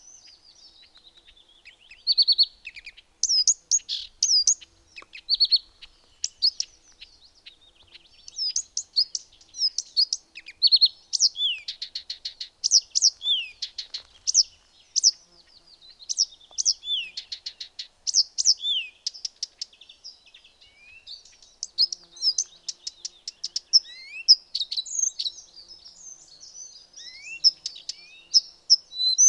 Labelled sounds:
Blyth's Reed Warbler (Acrocephalus dumetorum)
- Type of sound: song
- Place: Punkaharju, Savonlinna, Southern Savonia, Finland
- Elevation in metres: 90
- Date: 2014-06-29 11:00